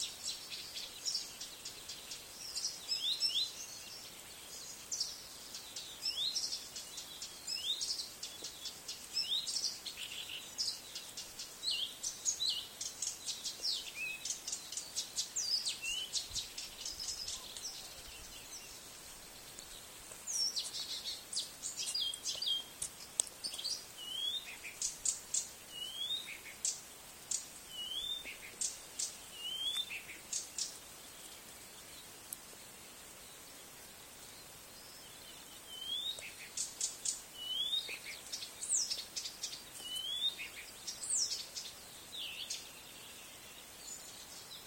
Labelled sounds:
Blyth's Reed Warbler (Acrocephalus dumetorum)
- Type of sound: song